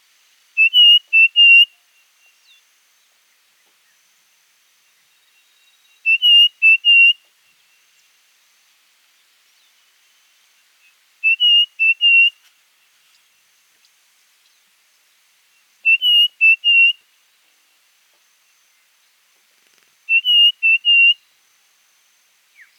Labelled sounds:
Rufous-naped Lark (Mirafra africana)
- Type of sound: song